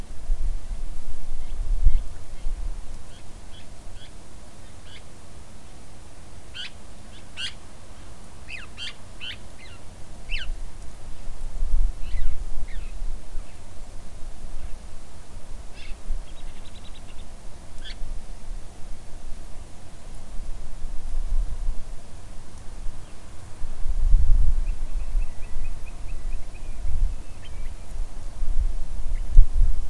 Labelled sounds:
Black-faced Woodswallow (Artamus cinereus)
- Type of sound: call, flight call
- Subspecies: melanops
- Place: Native Gap Conservation Reserve (near Anmatjere), Central Desert Shire, Northern Territory, Australia
- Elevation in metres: 650
- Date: 2017-05-22 07:44